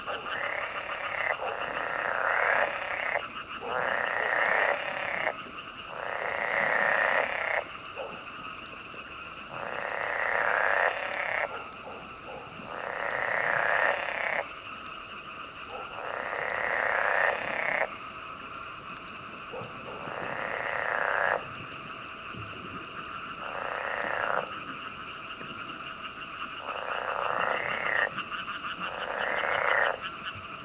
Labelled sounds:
Pool Frog (Pelophylax lessonae)
- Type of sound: advertisement call
- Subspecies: bergeri
- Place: Rogliano, Haute-Corse, Corse, France
- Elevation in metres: 0
- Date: 2023-05-06 23:00